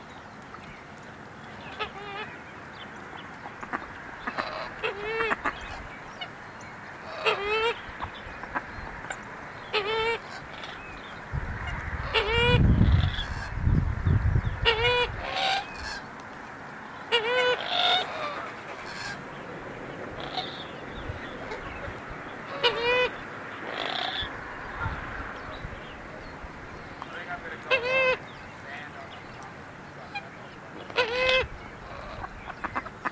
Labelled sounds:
Hawaiian Coot (Fulica alai)
- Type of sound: call
- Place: Kailua, Honolulu County, Hawaii, United States
- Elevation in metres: 0
- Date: 2014-12-21 07:30